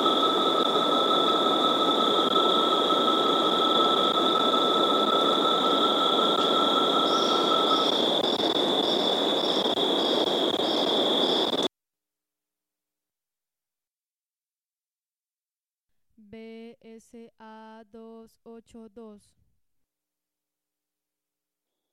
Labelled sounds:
Schwartz's Antthrush (Chamaeza turdina)